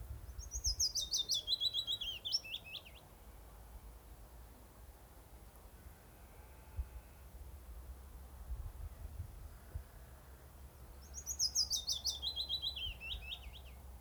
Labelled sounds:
Willow Warbler (Phylloscopus trochilus)
- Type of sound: song
- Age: adult
- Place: Craven District (near Feizor), North Yorkshire, England, United Kingdom
- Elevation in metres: 280
- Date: 2024-04-25 09:30
- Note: Song phrases from bird in bushes on limestone pavement